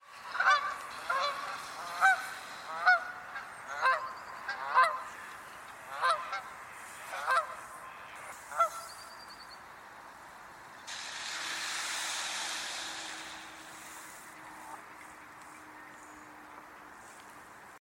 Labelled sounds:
Canada Goose (Branta canadensis)
- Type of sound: flight call, flock
- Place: Genneper Parken, Eindhoven, Noord-Brabant, Netherlands
- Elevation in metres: 20
- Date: 2023-02-09 11:30